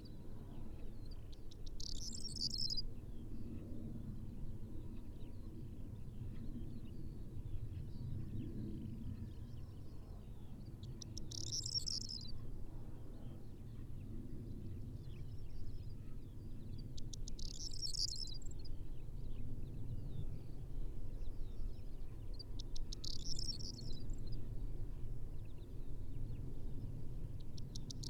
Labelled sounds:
Corn Bunting (Emberiza calandra)
- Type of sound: song